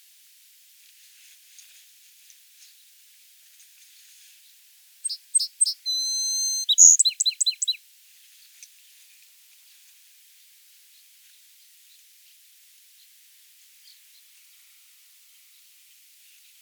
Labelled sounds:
Song Sparrow (Melospiza melodia)
- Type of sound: song
- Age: adult
- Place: Topolobampo, Ahome, Sinaloa, Mexico
- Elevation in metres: 40
- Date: 2020-06-03 07:00